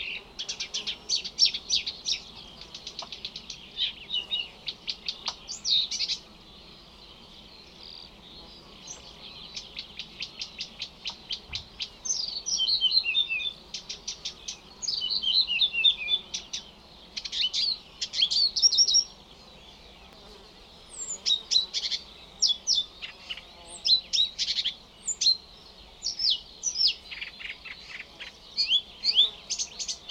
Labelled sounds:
Blyth's Reed Warbler (Acrocephalus dumetorum)
- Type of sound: song